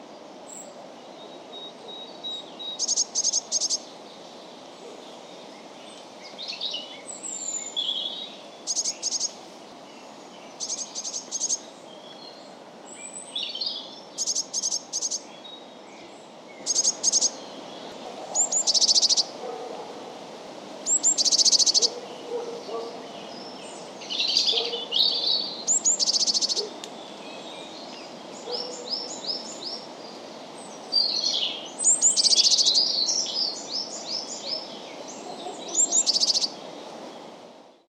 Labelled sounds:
Eurasian Blue Tit (Cyanistes caeruleus)
- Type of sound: song